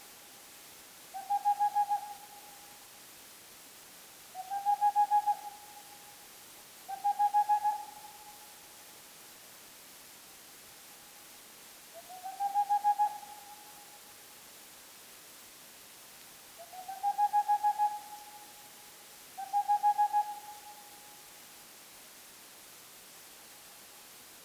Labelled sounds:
Boreal Owl (Aegolius funereus)
- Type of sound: song